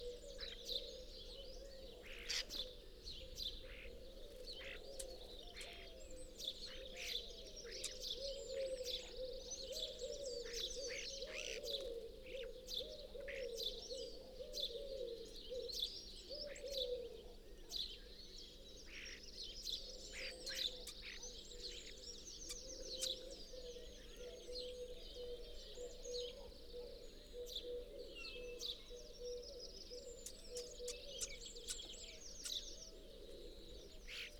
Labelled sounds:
Common Starling (Sturnus vulgaris)
- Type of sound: call
- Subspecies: vulgaris
- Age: adult, juvenile
- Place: Ryedale District (near Helperthorpe), North Yorkshire, England, United Kingdom
- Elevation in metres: 80
- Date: 2020-06-02 06:11
- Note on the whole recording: Starling call ... dpa 4060s in parabolic to MIxPre3 ... not edited ... background noise